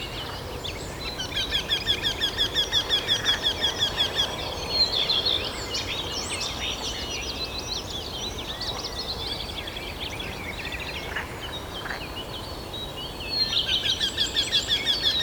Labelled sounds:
Eurasian Wryneck (Jynx torquilla)
- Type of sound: song